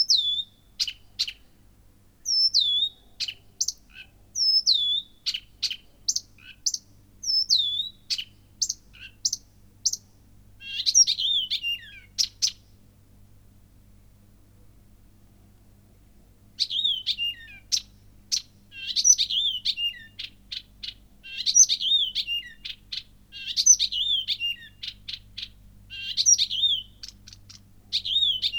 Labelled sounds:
Blyth's Reed Warbler (Acrocephalus dumetorum)